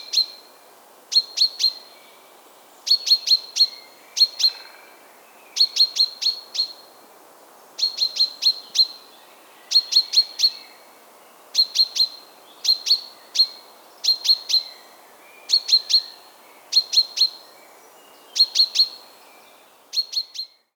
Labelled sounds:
Common Chaffinch (Fringilla coelebs)
- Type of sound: call